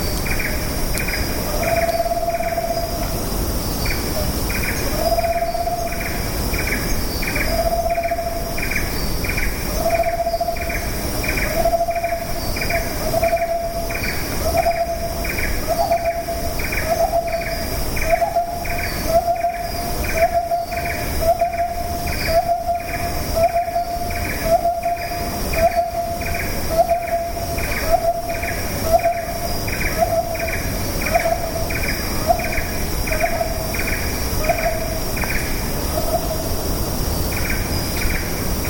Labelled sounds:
Golden-whiskered Barbet (Psilopogon chrysopogon)
- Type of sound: call